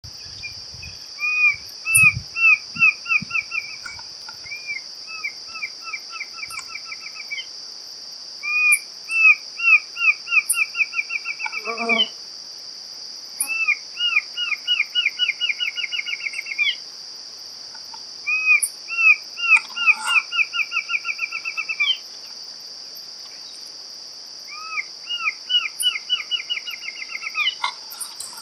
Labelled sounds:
Rufous-capped Antshrike (Thamnophilus ruficapillus)
- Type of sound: song
- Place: São Francisco de Paula, Brazil
- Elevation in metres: 850
- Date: 2018-03-06 16:35